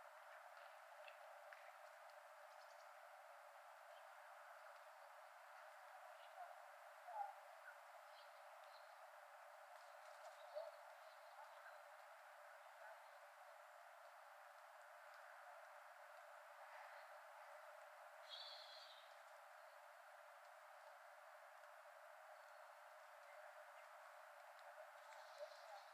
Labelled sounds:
Eurasian Tree Sparrow (Passer montanus)